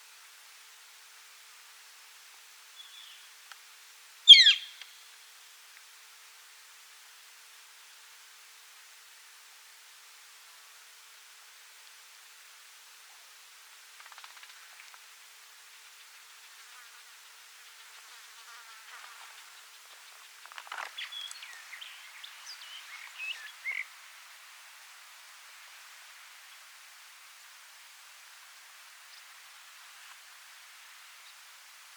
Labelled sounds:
Grey Thrasher (Toxostoma cinereum)
- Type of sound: song